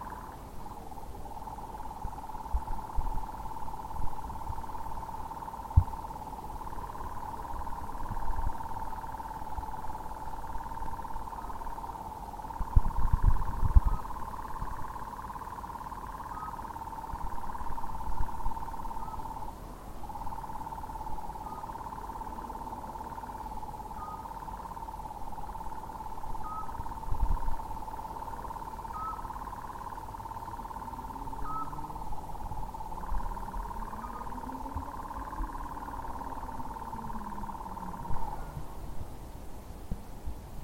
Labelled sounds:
European Nightjar (Caprimulgus europaeus)